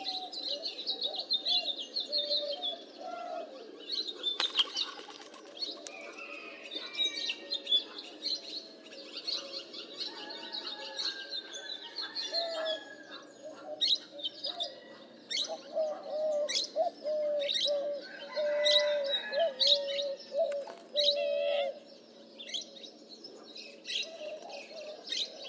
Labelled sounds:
Mexican Parrotlet (Forpus cyanopygius)
- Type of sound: call